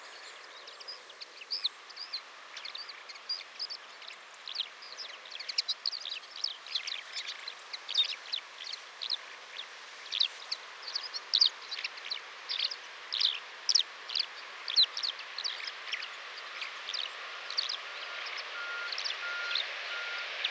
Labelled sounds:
Eurasian Skylark (Alauda arvensis)
- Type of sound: flight call
- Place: Lège-Cap-Ferret, Gironde, Nouvelle-Aquitaine, France
- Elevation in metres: 10
- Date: 2019-10-21 09:00